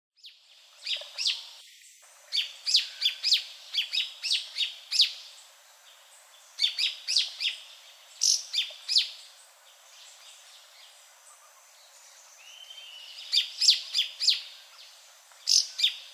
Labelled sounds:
Yellow-green Grosbeak (Caryothraustes canadensis)
- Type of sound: call
- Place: Piste forestière de Trou Poisson - Iracoubo, French Guiana
- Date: 2010-06-10 09:20